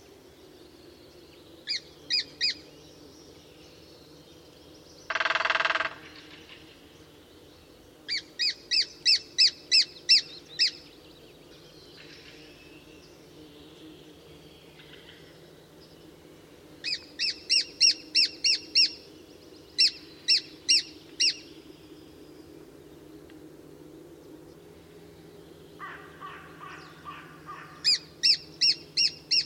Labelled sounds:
Lesser Spotted Woodpecker (Dryobates minor)